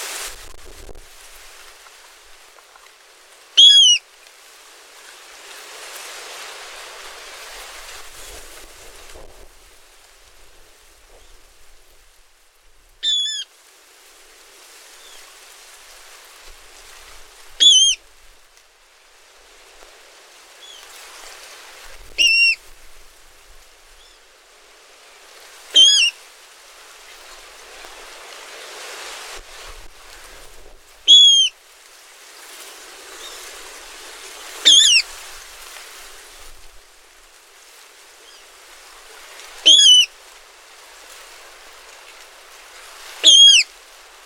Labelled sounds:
Water Rail (Rallus aquaticus)
- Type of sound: call